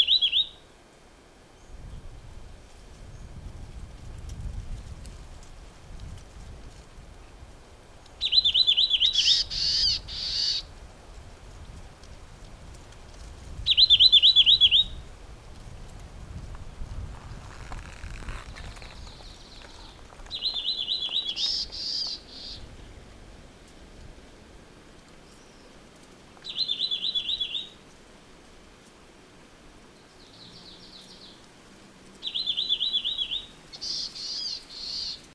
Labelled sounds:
Chin Hills Wren-Babbler (Spelaeornis oatesi)
- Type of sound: song